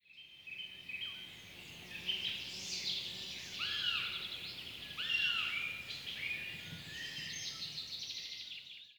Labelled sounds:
Northern Goshawk (Accipiter gentilis)
- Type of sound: call, wailing call
- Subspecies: gentilis
- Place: Naturpark Stromberg-Heuchelberg, Baden-Württemberg, Germany
- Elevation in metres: 400
- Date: 2020-05-17 05:25